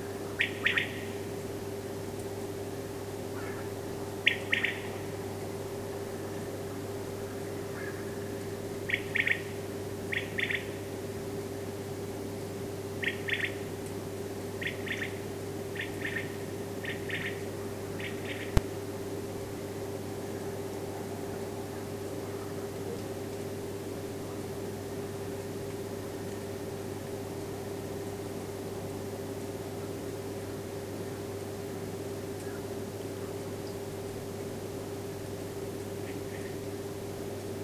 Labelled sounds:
Common Quail (Coturnix coturnix)
- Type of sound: nocturnal flight call